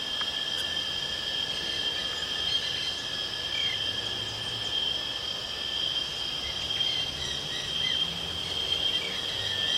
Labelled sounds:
Acre Tody-Tyrant (Hemitriccus cohnhafti)
- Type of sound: song
- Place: Rio Branco, Rio Branco, Acre, Brazil
- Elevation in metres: 160
- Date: 2014-09-01 08:27
- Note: I suspect that this sound belongs to Acre Tody-Tyrant (Hemitriccus cohnhafti) a newly described species